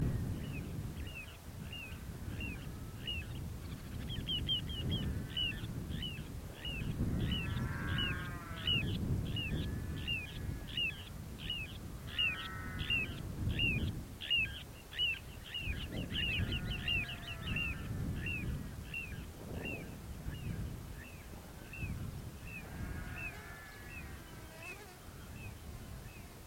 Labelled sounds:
Little Ringed Plover (Charadrius dubius)
- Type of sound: call
- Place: Baatsagaan, Bayankhongor, Mongolia
- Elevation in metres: 1300
- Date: 2017-05-27 09:00